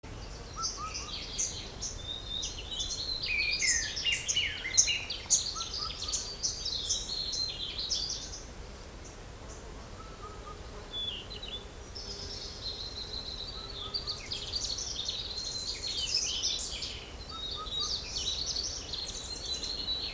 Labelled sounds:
Arctic Warbler (Phylloscopus borealis)
- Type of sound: call, song
- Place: Khasanskiy rayon, Primorskiy kray, Russian Federation
- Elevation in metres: 130
- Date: 2016-05-18 10:00